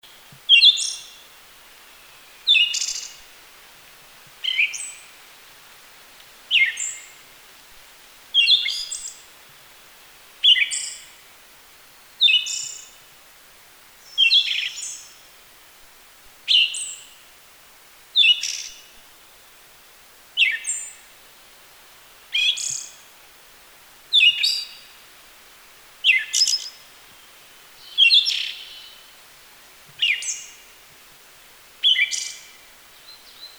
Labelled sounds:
Siberian Thrush (Geokichla sibirica)
- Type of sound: song
- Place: Lazovskiy rayon, Primorskiy kray, Russian Federation
- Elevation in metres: 900
- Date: 2016-06-09 20:00